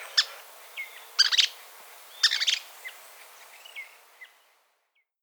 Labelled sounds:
Mouse-colored Tyrannulet (Phaeomyias murina)
- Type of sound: call
- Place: Mana Dulce, Cundinamarca, Colombia
- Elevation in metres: 380
- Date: 2020-03-05 09:00